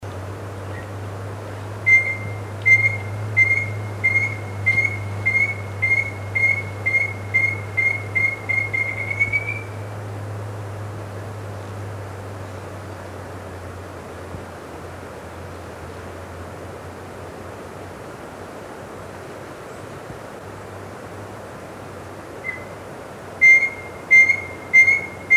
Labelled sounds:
Chestnut-naped Antpitta (Grallaria nuchalis)
- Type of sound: song
- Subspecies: nuchalis
- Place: Zamora-Chinchipe: Reserva Tapichalaca, Ecuador
- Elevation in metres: 2500
- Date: 2003-03-27 08:30